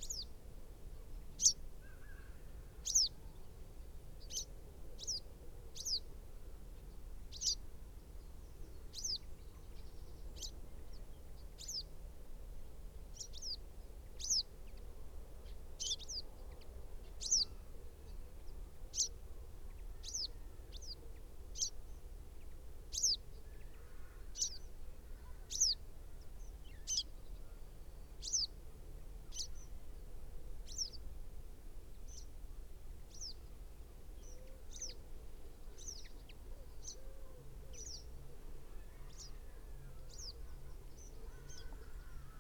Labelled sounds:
Western Yellow Wagtail (Motacilla flava)